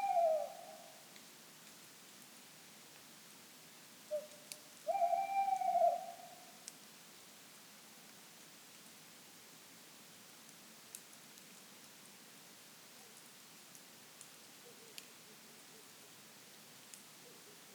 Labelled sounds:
Tawny Owl (Strix aluco)
- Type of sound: song